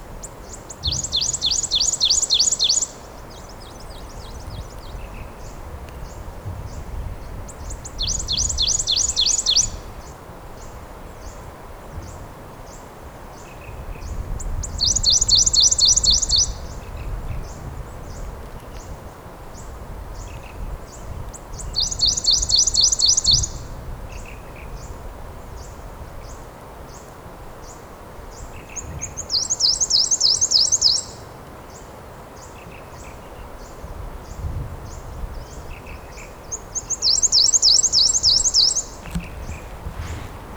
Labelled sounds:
Western Crowned Warbler (Phylloscopus occipitalis)
- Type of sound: song